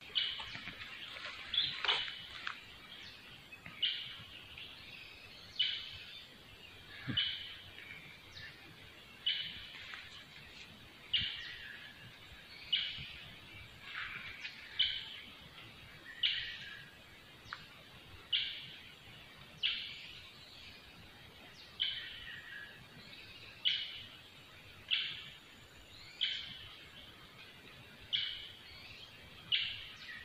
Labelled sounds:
African Goshawk (Accipiter tachiro)
- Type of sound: call
- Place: Loitokitok forest community, Kajiado County, Kenya
- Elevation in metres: 1900
- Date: 2021-12-05 8:06